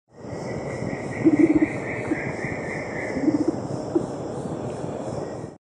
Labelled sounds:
Amazonian Motmot (Momotus momota)
- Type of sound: call, bubble call
- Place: Lower Rio Caura area, Bolivar 50 -, Venezuela
- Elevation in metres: 100
- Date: 1997-03-24 10:30